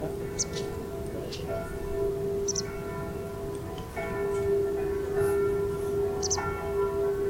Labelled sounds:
White Wagtail (Motacilla alba)
- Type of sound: flight call
- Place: Tessenderlo, Limburg, Vlaanderen, Belgium
- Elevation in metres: 30
- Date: 2017-10-08